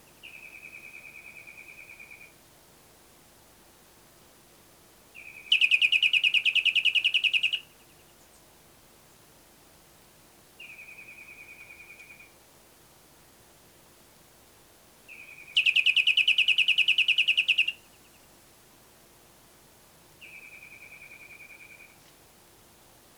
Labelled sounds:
Equatorial Antpitta (Grallaria saturata)
- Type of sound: alarm call